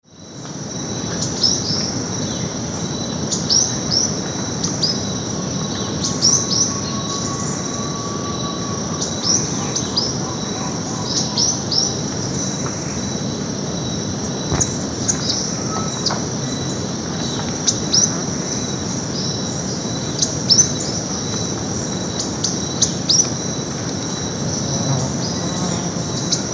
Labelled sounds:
White-winged Tanager (Piranga leucoptera)
- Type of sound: call
- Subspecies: ardens
- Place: Morona-Santiago: e-slope Cord. de Cutucú: Uuntsuants, Ecuador
- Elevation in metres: 1000
- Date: 2002-01-27